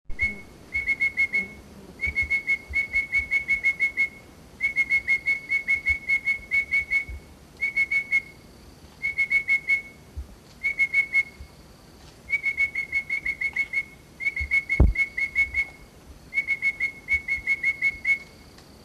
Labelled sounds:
Ashy Robin (Heteromyias albispecularis)
- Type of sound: song
- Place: between Mt Umseni and Mt 'Ngrebau', Arfak, Indonesia
- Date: 2002-06-27